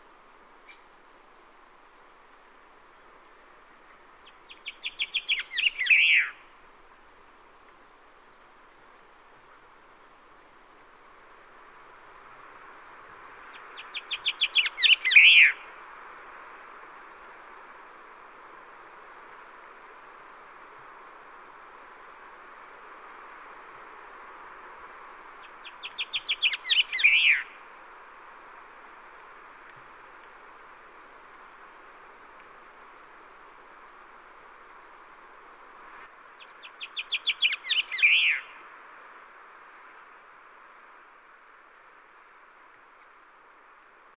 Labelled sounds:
Tenerife Blue Chaffinch (Fringilla teydea)
- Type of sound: song